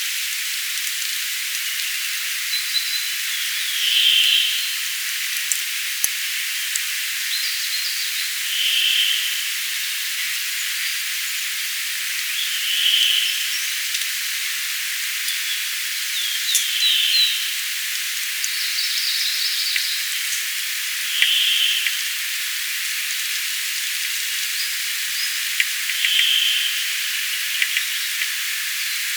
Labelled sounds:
Brambling (Fringilla montifringilla)
- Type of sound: call